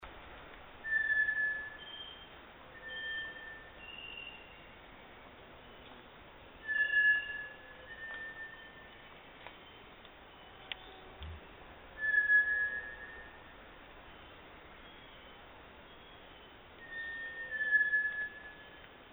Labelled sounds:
Cinereous Tinamou (Crypturellus cinereus)
- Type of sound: song
- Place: Bosque de los Carpinteros - San Jorge/Morelia, Caquetá, Colombia
- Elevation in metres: 260
- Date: 2021-08-27 18:00